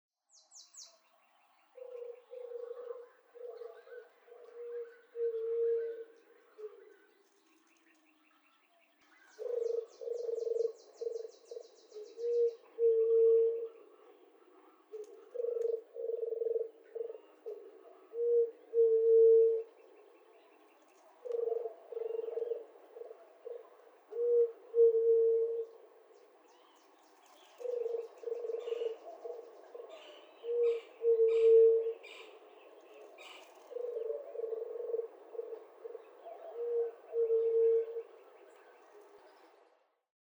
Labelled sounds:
White-tipped Dove (Leptotila verreauxi)
- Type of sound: song
- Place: Bentsen-Rio Grande SP, Texas, United States
- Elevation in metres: 30
- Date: 2012-04-12 08:42